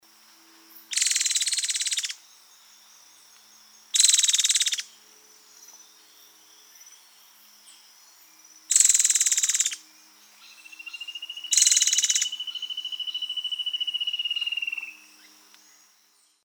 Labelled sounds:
Ferruginous Antbird (Drymophila ferruginea)
- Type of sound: Call
- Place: Ubatuba, SP. Folha Seca, Brazil
- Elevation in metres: 30
- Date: 2002-06-10 16:50
- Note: Lowland humid forest